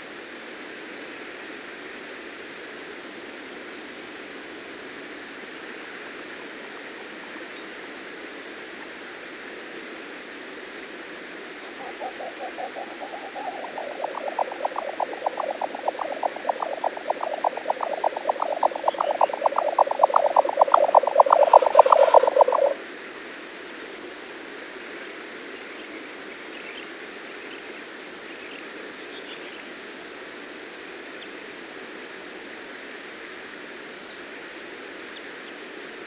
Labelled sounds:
Jack Snipe (Lymnocryptes minimus)